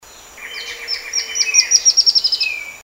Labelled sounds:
Dot-winged Antwren (Microrhopias quixensis)
- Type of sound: song
- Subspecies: virgatus
- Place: Bosque del Rio Tigre Lodge, Osa Peninsula, Costa Rica
- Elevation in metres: 130
- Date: 2014-01-22 09:30